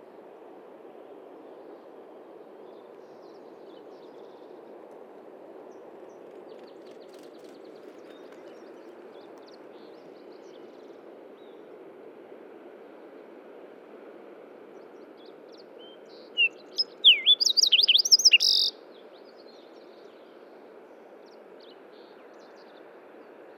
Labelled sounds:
Thick-billed Fox Sparrow (Passerella megarhyncha)
- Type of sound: song